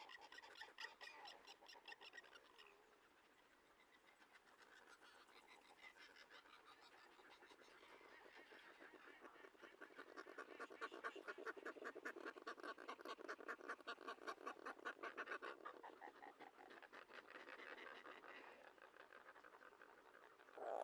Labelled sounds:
Antarctic Petrel (Thalassoica antarctica)